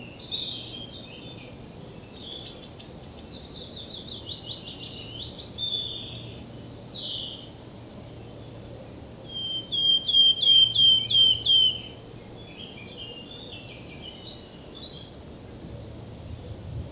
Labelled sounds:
Wood Warbler (Phylloscopus sibilatrix)
- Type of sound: call, song
- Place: Spa, Liège, Wallonie, Belgium
- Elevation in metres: 550
- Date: 2017-05-06 16:30